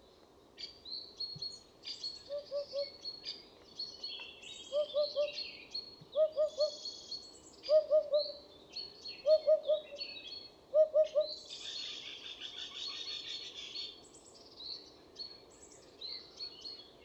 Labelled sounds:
Eurasian Hoopoe (Upupa epops)